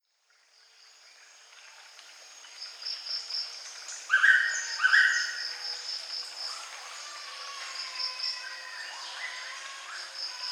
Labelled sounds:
Blue-winged Pitta (Pitta moluccensis)
- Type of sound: song
- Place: Chek Jawa, Pulau Ubin, Singapore
- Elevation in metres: 30
- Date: 2020-08-01 08:00